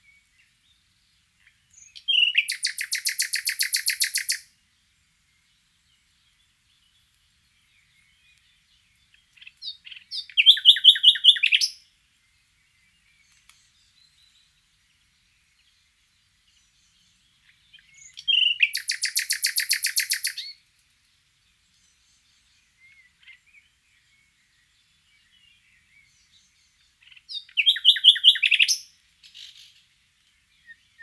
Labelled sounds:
Common Nightingale (Luscinia megarhynchos)
- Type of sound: song